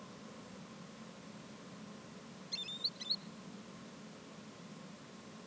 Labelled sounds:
Green Sandpiper (Tringa ochropus)
- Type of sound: nocturnal flight call
- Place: Białystok, Białystok, podlaskie, Poland
- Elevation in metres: 150
- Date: 2020-04-05 4:00
- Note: high pass 1kHz filter